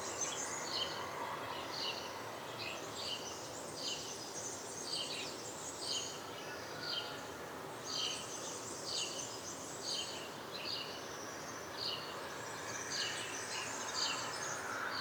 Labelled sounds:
European Serin (Serinus serinus)
- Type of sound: song